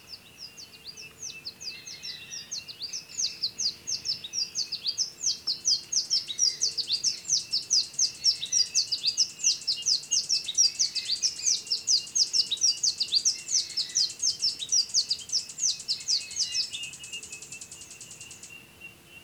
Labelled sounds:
Yellow-crowned Whitestart (Myioborus flavivertex)